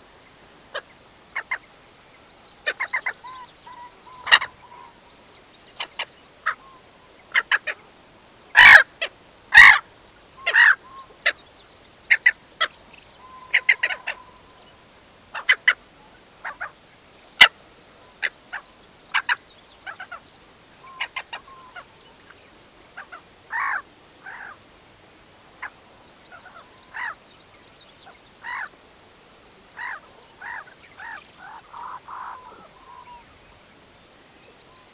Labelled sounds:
Black-headed Gull (Chroicocephalus ridibundus)
- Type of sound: flight call